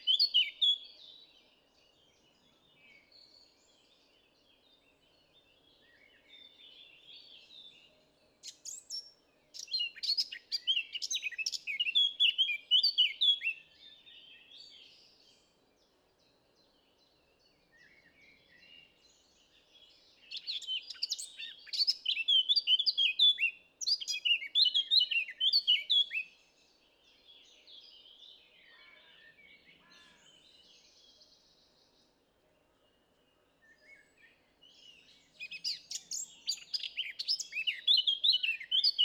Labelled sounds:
Eurasian Blackcap (Sylvia atricapilla)
- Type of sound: song